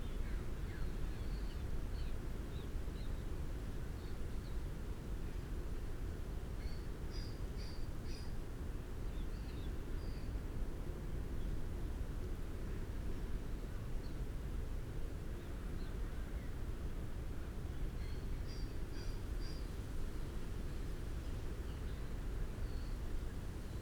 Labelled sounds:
Common Pheasant (Phasianus colchicus)
- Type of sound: call